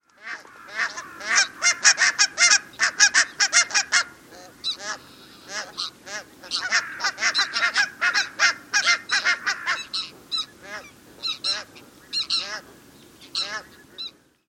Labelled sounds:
Barnacle Goose (Branta leucopsis)
- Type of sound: call
- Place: Levanger, Levanger, Nord-Trøndelag, Norway
- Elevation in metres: 20
- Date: 2018-04-13 12:30